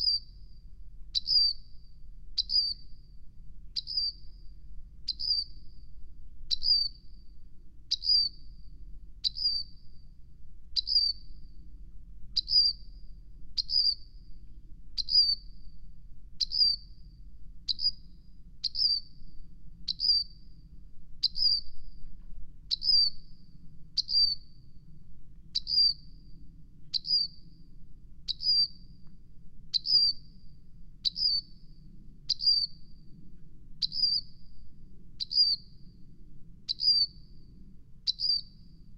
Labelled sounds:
Rock Wren (Salpinctes obsoletus)
- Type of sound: call